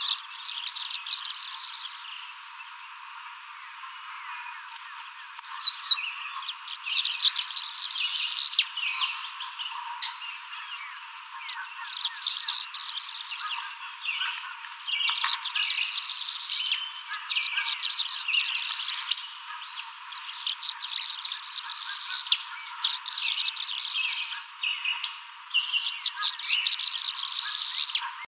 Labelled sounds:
Blue-and-white Swallow (Pygochelidon cyanoleuca)